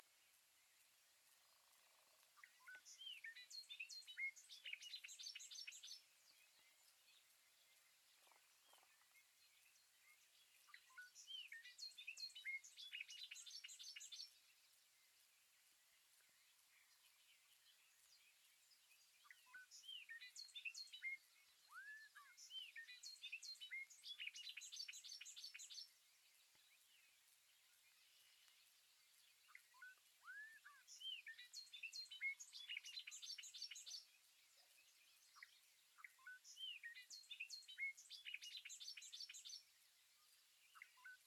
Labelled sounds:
Bobolink (Dolichonyx oryzivorus)
- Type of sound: song
- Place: North Harmony (near Mayville), Chautauqua County, New York, United States
- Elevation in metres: 440
- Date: 2019-05-29 06:00
- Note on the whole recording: I was siting in a blind under a spreading White Ash tree in the center of a meadow inhabited by several pairs of Bobolinks